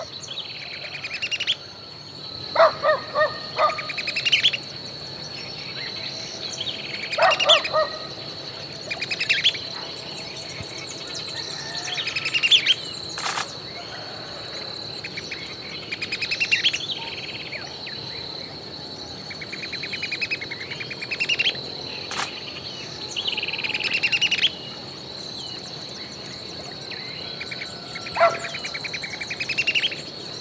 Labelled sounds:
Mouse-colored Tyrannulet (Phaeomyias murina)
- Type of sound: song
- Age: adult
- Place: Quebrada Mishquiyacu, Moyobamba, San Martin, Peru
- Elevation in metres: 1100
- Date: 2013-08-08 06:00